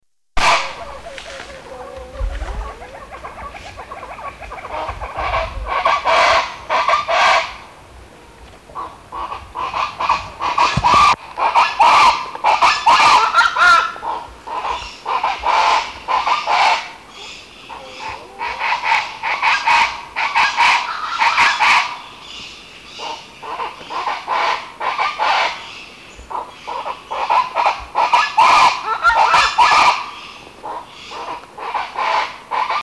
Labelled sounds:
Rufous-headed Chachalaca (Ortalis erythroptera)
- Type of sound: call, song
- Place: Pozo del Pato, Tumbes National Reserve, Peru
- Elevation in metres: 730
- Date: 2003-11-16 15:27
- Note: Group of 7+ individuals